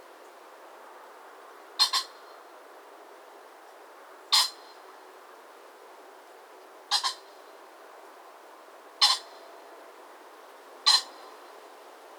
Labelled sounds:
Common Pheasant (Phasianus colchicus)